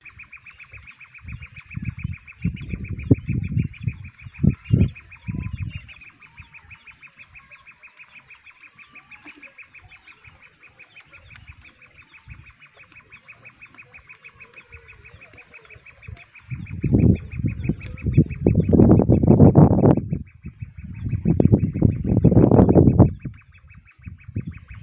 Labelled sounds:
Slender-tailed Nightjar (Caprimulgus clarus)
- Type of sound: song
- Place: Mandegee farm, oloitoktok, Kenya
- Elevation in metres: 1500
- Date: 2020-10-02 18:34